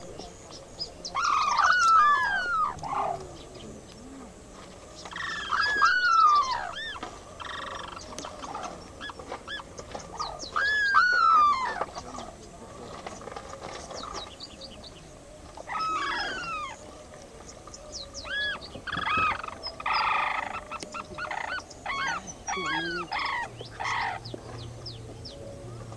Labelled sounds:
Sarus Crane (Antigone antigone)
- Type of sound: call, flight call
- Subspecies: sharpii
- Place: Ang Trapeang Thmaw, Cambodia
- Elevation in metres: 20
- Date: 2017-02-09 07:00